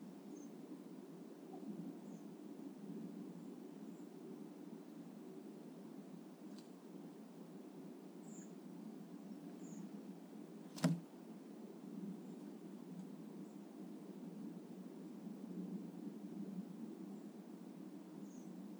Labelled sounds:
Short-toed Treecreeper (Certhia brachydactyla)
- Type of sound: call
- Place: Bobingen / Schwettinger -in Bayern, Germany
- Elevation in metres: 516
- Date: 2018-11-20